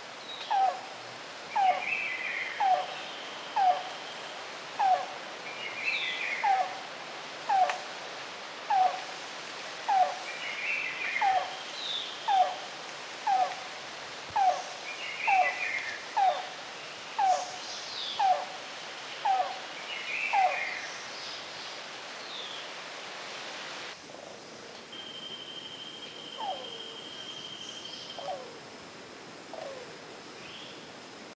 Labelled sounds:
Pearly-breasted Cuckoo (Coccyzus euleri)